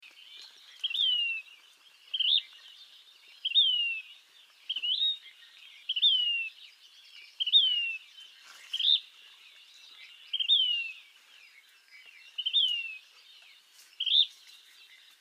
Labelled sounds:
Say's Phoebe (Sayornis saya)
- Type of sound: dawn song
- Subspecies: quiescens
- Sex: male
- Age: adult
- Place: Mike's Sky Rancho, Sierra San Pedro Martir, Baja California, Mexico
- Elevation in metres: 1200
- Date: 2021-05-18 05:15
- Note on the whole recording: interval altered at 2:10, before and especially after which the four ranch dogs that were following me were at my feet panting, breaking off ribbonwood sticks, etc.; not seen; from a rocky knoll about 50 m in elevation above the ranch complex, where it was nesting in a building, another species of flycatcher that seeks an acoustical vantage point for dawn song; quality highly variable A to E